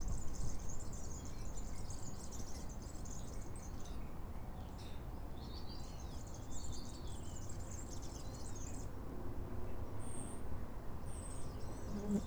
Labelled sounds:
European Serin (Serinus serinus)
- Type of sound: call, song
- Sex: male
- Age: adult
- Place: Quinta do Palácio do Infante, Portugal
- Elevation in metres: 40
- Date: 2022-10-04 10:51